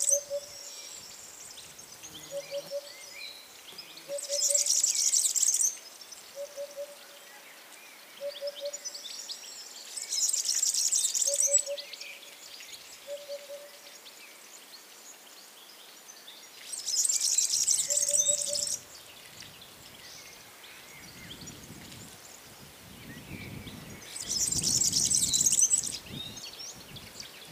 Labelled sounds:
European Serin (Serinus serinus)
- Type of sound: song